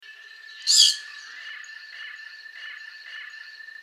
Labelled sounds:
Green-cheeked Parakeet (Pyrrhura molinae)
- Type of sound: call
- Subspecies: molinae
- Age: adult
- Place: Reserva Paraba Frente Roja (Armonia), Departamento de Cochabamba, Bolivia
- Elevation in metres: 1500
- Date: 2021-11-22 07:46
- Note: one call in flight